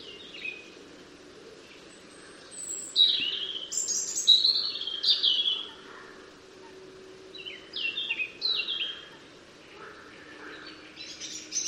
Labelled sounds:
European Robin (Erithacus rubecula)
- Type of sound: song